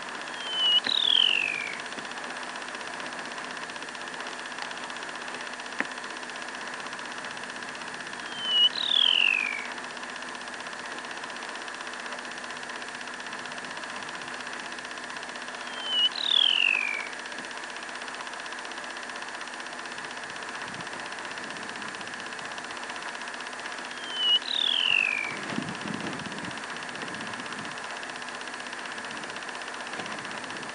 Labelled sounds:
African Rock Pipit (Anthus crenatus)
- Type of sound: song